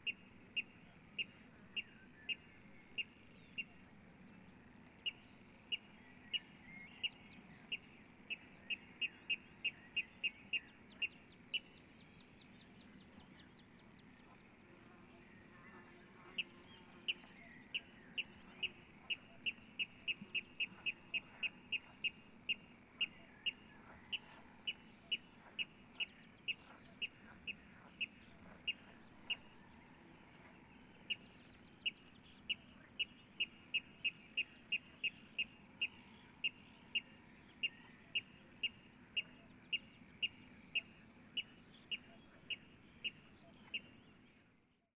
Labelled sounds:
Water Rail (Rallus aquaticus)
- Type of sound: call